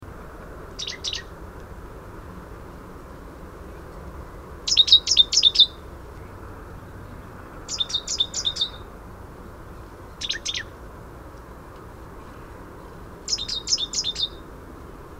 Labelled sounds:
Cetti's Warbler (Cettia cetti)
- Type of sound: song
- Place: Iseo, Brescia, Lombardy, Italy
- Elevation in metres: 180
- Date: 2014-03-28 14:25